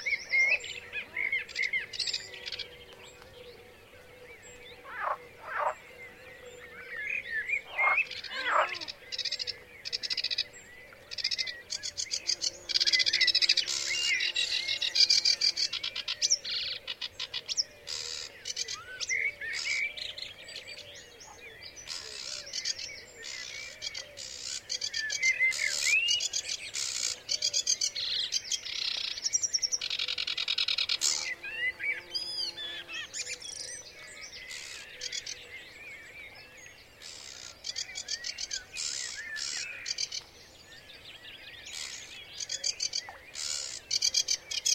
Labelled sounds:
Sedge Warbler (Acrocephalus schoenobaenus)
- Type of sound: song